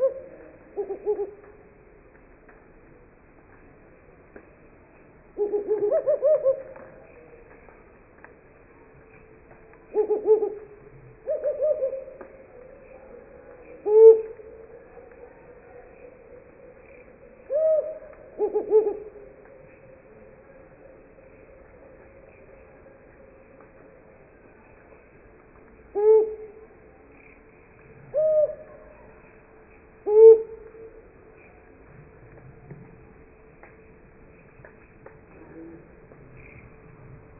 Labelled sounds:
Mottled Wood Owl (Strix ocellata)
- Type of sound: call